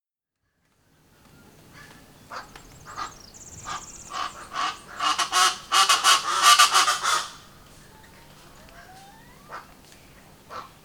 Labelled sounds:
Speckled Chachalaca (Ortalis guttata)
- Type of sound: call
- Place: Coroico, La Paz, BO, Bolivia
- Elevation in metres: 1700
- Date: 2019-09-11 11:59
- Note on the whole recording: Unfiltered. More than 1 bird